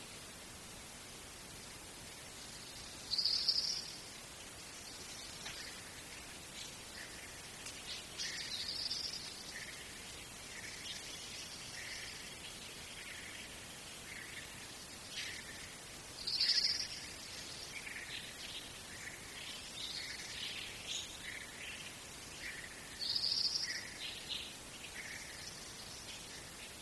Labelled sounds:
White-bellied Erpornis (Erpornis zantholeuca)
- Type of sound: call, song
- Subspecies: canescens
- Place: (Phnom Aoral) ឃុំ ត្រពាំងជោ, ស្រុកឱរ៉ាល់, ខេត្តកំពង់ស្ពឺ, Cambodia
- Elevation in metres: 1700
- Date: 2015-02-13 15:30